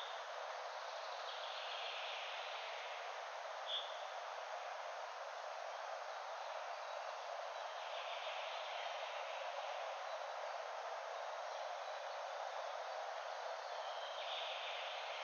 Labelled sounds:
Common Chaffinch (Fringilla coelebs)